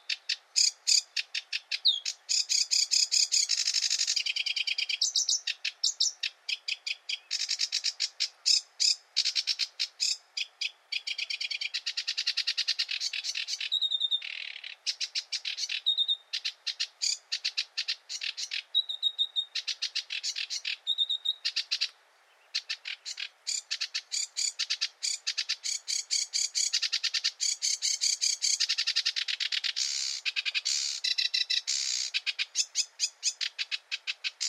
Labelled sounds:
Sedge Warbler (Acrocephalus schoenobaenus)
- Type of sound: song